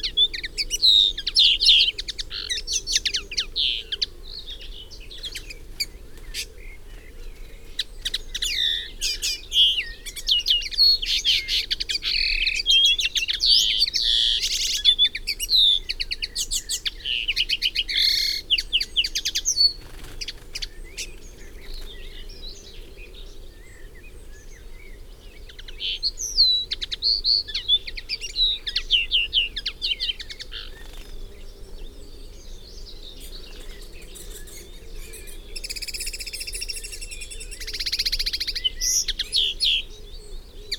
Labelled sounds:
Common Linnet (Linaria cannabina)